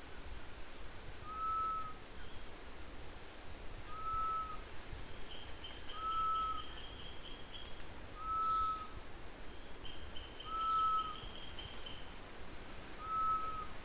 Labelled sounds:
Tawny-faced Quail (Rhynchortyx cinctus)
- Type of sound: call